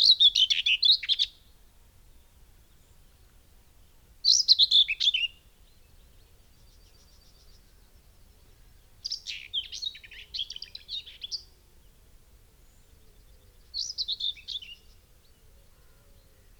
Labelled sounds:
Common Whitethroat (Curruca communis)